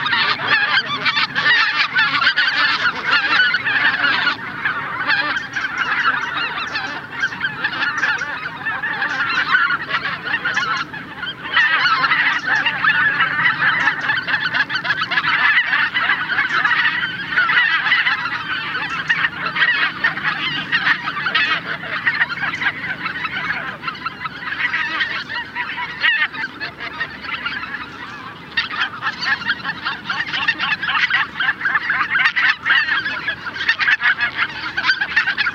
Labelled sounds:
Greater White-fronted Goose (Anser albifrons)
- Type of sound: flight call